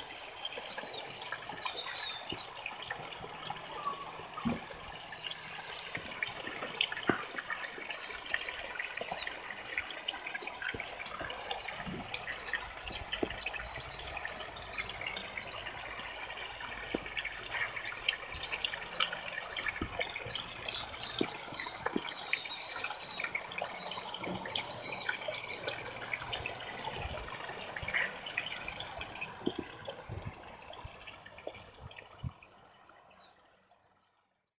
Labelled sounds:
Great Swallow-tailed Swift (Panyptila sanctihieronymi)
- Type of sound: song